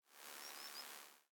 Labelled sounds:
Common Sandpiper (Actitis hypoleucos)
- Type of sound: nocturnal flight call
- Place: Gmina Pabianice (near Pabianice), Powiat pabianicki, Łódzkie, Poland
- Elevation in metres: 190
- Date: 2022-07-23 01:20